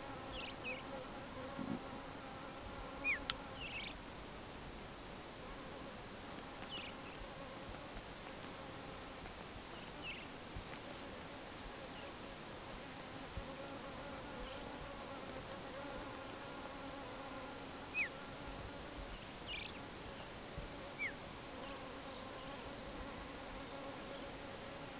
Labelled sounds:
Desert Lark (Ammomanes deserti)
- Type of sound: call